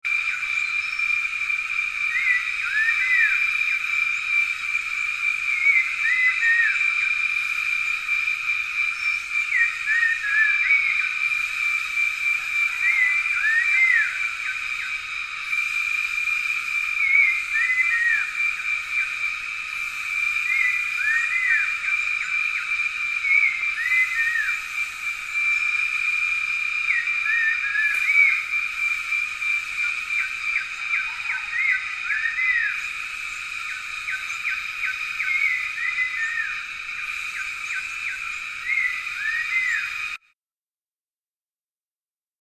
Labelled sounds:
Abbott's Babbler (Malacocincla abbotti)
- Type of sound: song
- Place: Khao Sok, Thailand
- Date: 2002-12-21